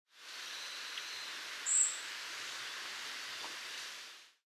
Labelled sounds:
Japanese Thrush (Turdus cardis)
- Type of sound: call
- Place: Karuizawa forest, Nagano Prefecture, Japan
- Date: 2015-05-18 9:00
- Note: High-pitched call